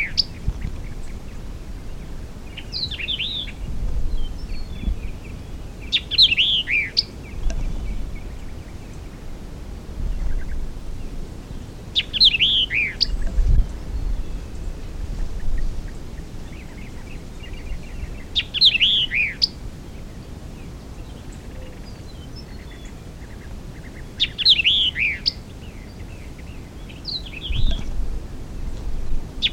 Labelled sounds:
White-eyed Vireo (Vireo griseus)
- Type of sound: song